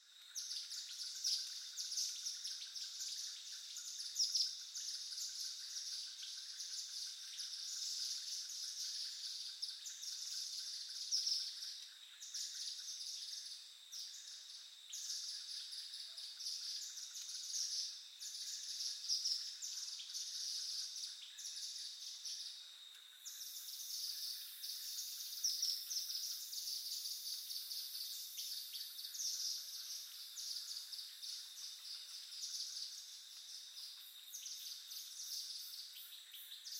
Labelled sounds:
Spotted Greenbul (Ixonotus guttatus)
- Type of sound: call
- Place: Forêt d'Ebogo, Nyong-et-So, Cameroon
- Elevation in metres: 650
- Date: 2015-10-18 12:30